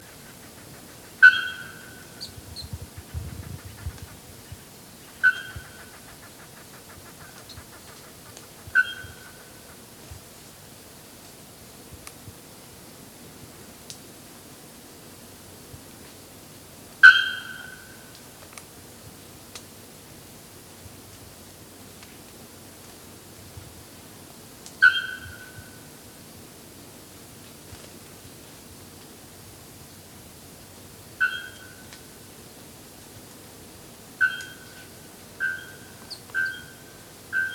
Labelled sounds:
Bare-throated Bellbird (Procnias nudicollis)
- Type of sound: song
- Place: Itapoá - Volta Velha, Santa Catarina, Brazil
- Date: 2004-08-10 10:00
- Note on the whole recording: ID certainty 100%. (Archiv. tape 334 side A track 23 seq. A)